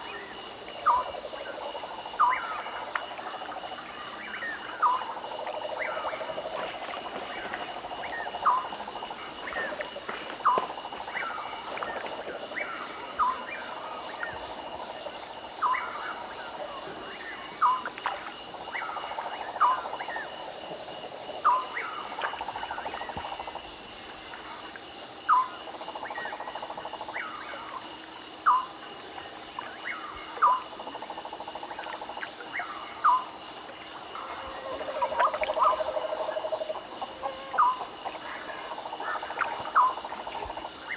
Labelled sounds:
Band-tailed Nighthawk (Nyctiprogne leucopyga)